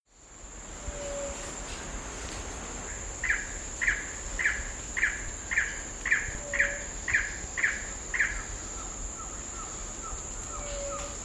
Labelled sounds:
Grey Antbird (Cercomacra cinerascens)
- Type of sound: call, song
- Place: Rio Grande forest reserve, Bolívar, Venezuela
- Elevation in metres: 160
- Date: 2015-02-03 00:00